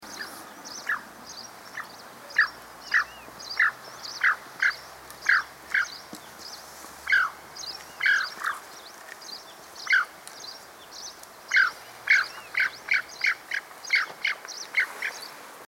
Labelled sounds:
Verreaux's Monal-Partridge (Tetraophasis obscurus)
- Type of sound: call
- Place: near Huayanzi tunnel, Balang Shan, Sichuan, China
- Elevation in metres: 3500
- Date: 2014-07-15 08:10
- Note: Adult bird calling actively while walking alongside slope just below the road (near tunnel entrance). Recorded with internal microphone of Edirol R09-HR. Same bird as XC268138 and XC268139